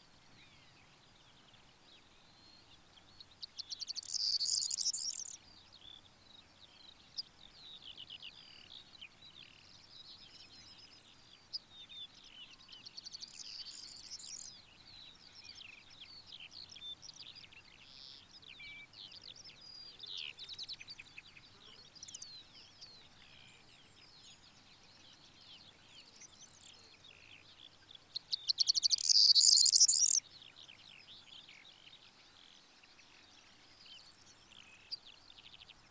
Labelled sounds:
Corn Bunting (Emberiza calandra)